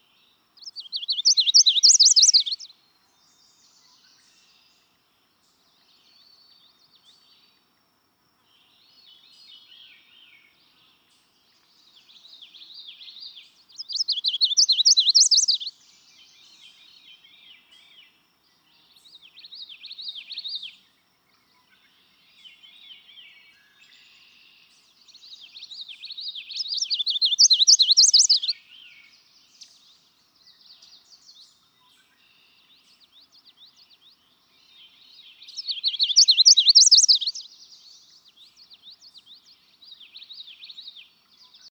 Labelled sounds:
Chestnut-sided Warbler (Setophaga pensylvanica)
- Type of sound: song